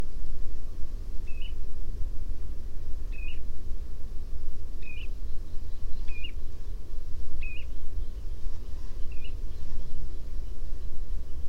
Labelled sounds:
Common Ringed Plover (Charadrius hiaticula)
- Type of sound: nocturnal flight call
- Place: Inishbofin, Galway, Ireland
- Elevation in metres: 10
- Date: 2022-10-08 01:00